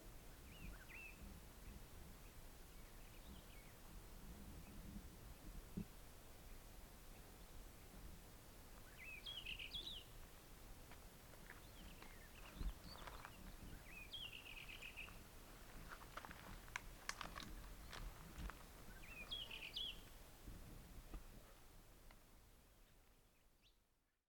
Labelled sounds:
Hume's Wheatear (Oenanthe albonigra)
- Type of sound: song